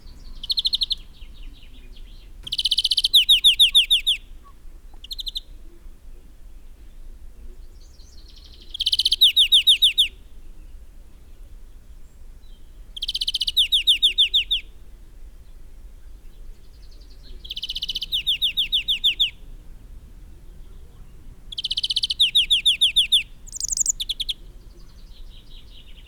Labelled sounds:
European Greenfinch (Chloris chloris)
- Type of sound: song
- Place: Dervaig, Argyll and Bute, Scotland, United Kingdom
- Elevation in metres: 0
- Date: 2013-04-15 17:24
- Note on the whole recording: Greenfinch song ... not filtered ... parabolic ... windy